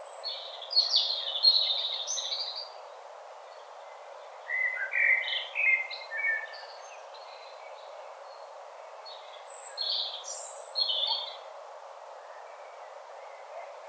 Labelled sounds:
European Robin (Erithacus rubecula)
- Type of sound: song